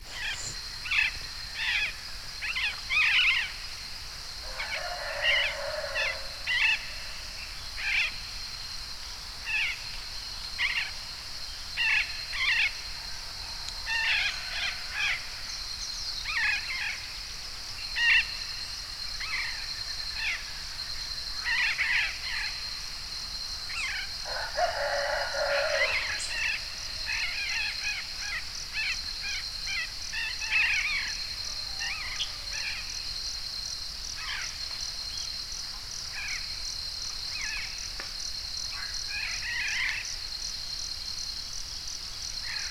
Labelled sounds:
Blue-winged Macaw (Primolius maracana)
- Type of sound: flight call
- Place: Carmo road, Rio de Janeiro, Brazil
- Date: 2004-07-28 11:15
- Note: ID certainty 100%. (Archiv. tape 325 side B track 28 seq. A)